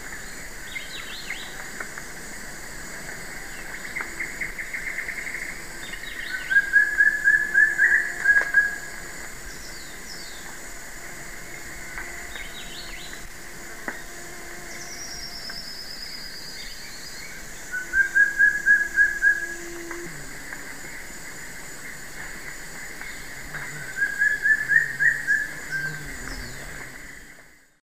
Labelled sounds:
Wing-barred Piprites (Piprites chloris)
- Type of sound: song